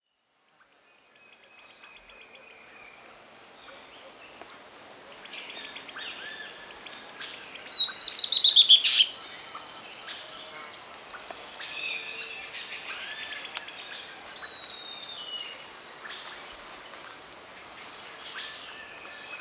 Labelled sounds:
Bertoni's Antbird (Drymophila rubricollis)
- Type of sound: song
- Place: Libertador General San Martín Department, Misiones, Misiones Province, Argentina
- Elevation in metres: 170
- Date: 2020-09-16 08:00
- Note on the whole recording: A baja altura, vocalizando desde una mata de takuaras de Merostachys sp., en borde de selva. Reserva Privada Curindy